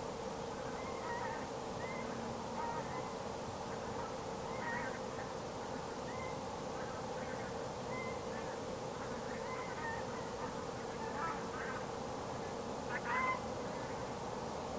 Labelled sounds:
Tundra Bean Goose (Anser serrirostris)
- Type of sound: nocturnal flight call
- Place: Rochefort, Namur, Wallonie, Belgium
- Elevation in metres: 240
- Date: 2022-11-13 02:06